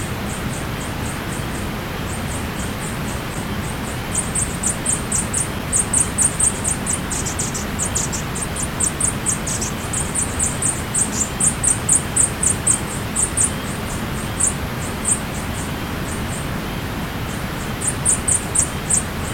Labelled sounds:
Violet-headed Hummingbird (Klais guimeti)